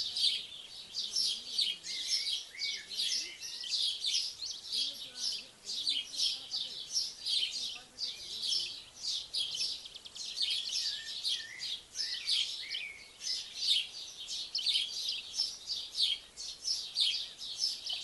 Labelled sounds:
House Sparrow (Passer domesticus)